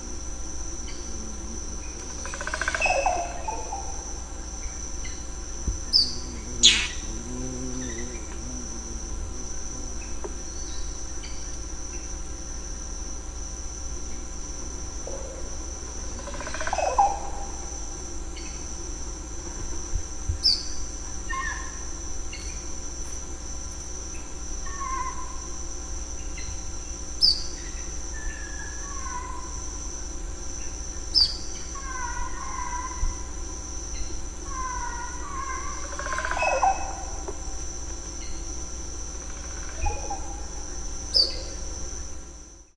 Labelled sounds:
Red-headed Manakin (Ceratopipra rubrocapilla)
- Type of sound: song